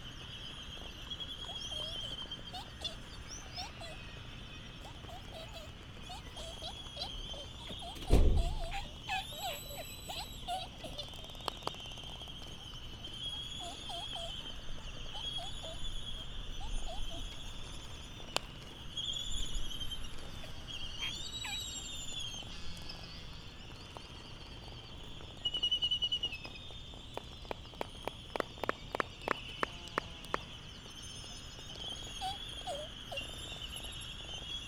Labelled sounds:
Laysan Albatross (Phoebastria immutabilis)
- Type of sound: call